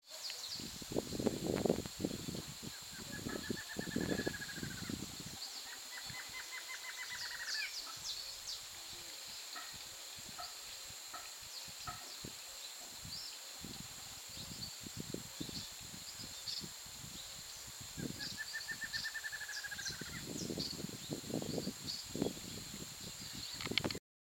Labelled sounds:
Chestnut-backed Antshrike (Thamnophilus palliatus)
- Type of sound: song
- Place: Belo Oriente, Minas Gerais, Brazil
- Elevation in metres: 260
- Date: 2014-03-11 14:00